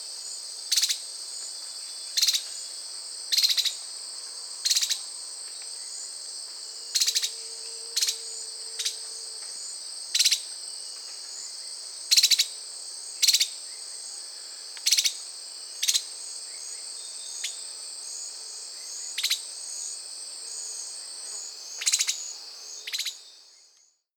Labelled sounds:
Silvered Antbird (Sclateria naevia)
- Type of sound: call
- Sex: female
- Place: Reserva Natural Palmarí, Rio Javarí, AM, Brazil
- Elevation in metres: 80
- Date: 2020-10-19 10:30